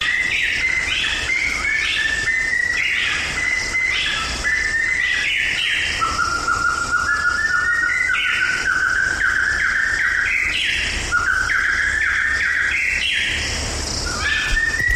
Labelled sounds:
Sri Lanka Spurfowl (Galloperdix bicalcarata)
- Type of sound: call
- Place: Kudawa, Sinharaja, Sri Lanka
- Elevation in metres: 300
- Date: 2021-02-10 08:00